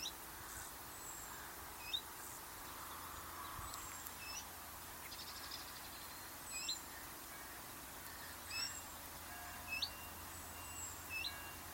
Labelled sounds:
Willow Warbler (Phylloscopus trochilus)
- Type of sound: call